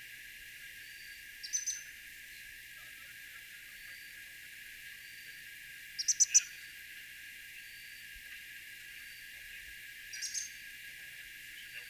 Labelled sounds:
Ferruginous Pygmy Owl (Glaucidium brasilianum)
- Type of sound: call